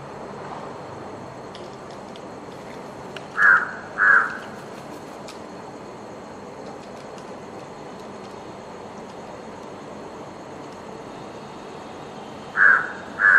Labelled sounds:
Large-billed Crow (Corvus macrorhynchos)